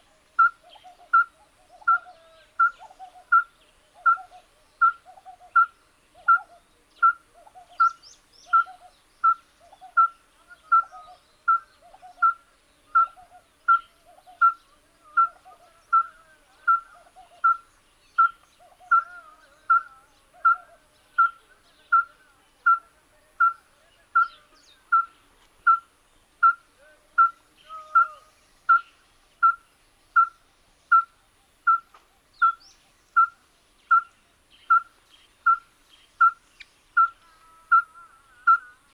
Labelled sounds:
Yellow-fronted Tinkerbird (Pogoniulus chrysoconus)
- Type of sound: song